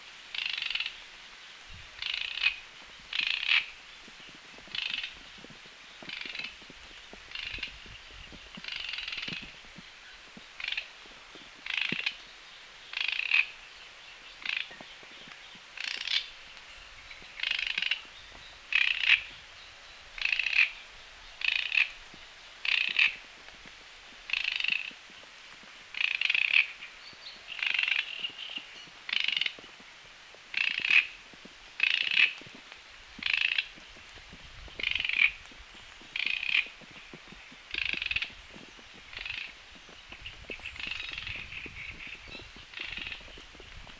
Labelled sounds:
Great Reed Warbler (Acrocephalus arundinaceus)
- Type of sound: alarm call
- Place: Milicz Ponds, Ruda Sułowska, Dolnośląskie, Poland
- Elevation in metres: 90
- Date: 2020-06-24 9:17
- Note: Comments: None. Recording modifications: No edits. Recorded using Olympus LS-P1. Habitat (inc. vegetation and level): Trees and reed beds near a fish pond. Bird hopping in the canopy above reeds. Behaviour: Birds clearly agitated by the presence of the recorder. Hopping from a branch to branch while calling. Sex (with ID cues): None. Weather and other conditions: Rainy morning. Comments on other birds: Common reed warbler singing throughout. A single coot call in the recording